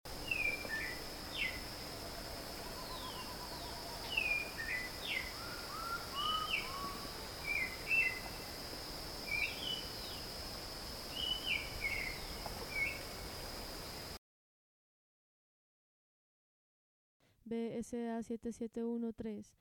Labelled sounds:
White-throated Screech Owl (Megascops albogularis)
- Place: La Cristalina, Colombia
- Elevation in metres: 3100
- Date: 2002-02-21